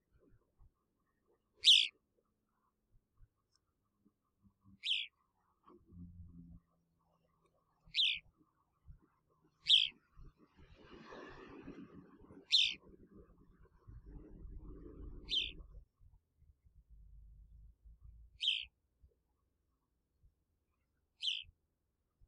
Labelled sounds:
Hooded Grosbeak (Hesperiphona abeillei)
- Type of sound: begging call